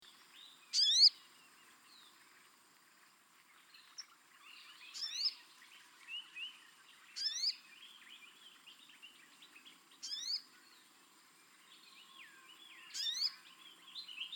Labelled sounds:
Olive-backed Sunbird (Cinnyris jugularis)
- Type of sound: call
- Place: Kuala Selangor, Selangor, Malaysia
- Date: 2014-06-08 17:00
- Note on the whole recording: Couple displaying, the male is vocalising